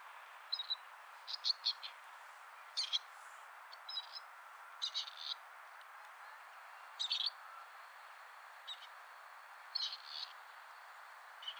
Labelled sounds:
Grey Partridge (Perdix perdix)
- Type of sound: alarm call, call
- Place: Burgemeester Waaijerbrug (near Zoetermeer), Zoetermeer, Zuid-Holland, Netherlands
- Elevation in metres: 0
- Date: 2022-12-09 15:20